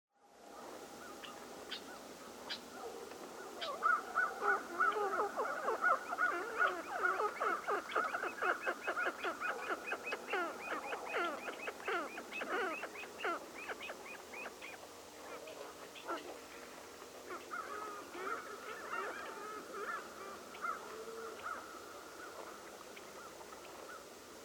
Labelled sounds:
Sharp-tailed Grouse (Tympanuchus phasianellus)
- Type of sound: call
- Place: Sax-Zim Bog, grassland area, St. Louis County, Minnesota, United States
- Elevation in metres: 400
- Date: 2014-10-15 07:45
- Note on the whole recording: three dancing birds at sunrise